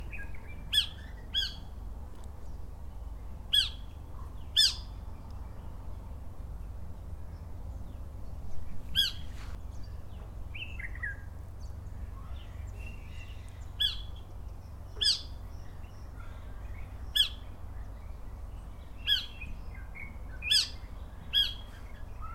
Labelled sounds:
Whyte's Barbet (Stactolaema whytii)
- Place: Northwood, Harare, Zimbabwe
- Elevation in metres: 1500
- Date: 2019-11-19 07:00
- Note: Two birds high up in a tree, about 2 m apart, both of them calling